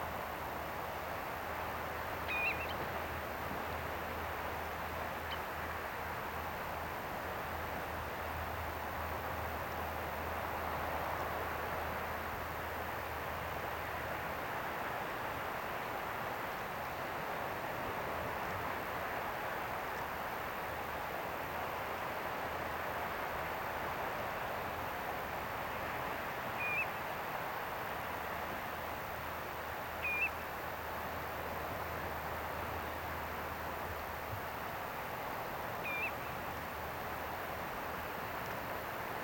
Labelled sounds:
Common Ringed Plover (Charadrius hiaticula)